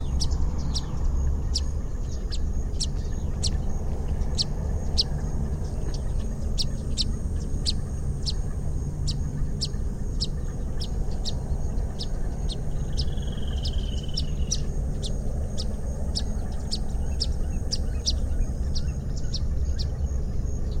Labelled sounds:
American Yellow Warbler (Setophaga aestiva)
- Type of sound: call
- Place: Minatitlan, refineria de SAnta Alejandrina, Veracruz, Mexico
- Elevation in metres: 40
- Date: 2015-12-01 17:30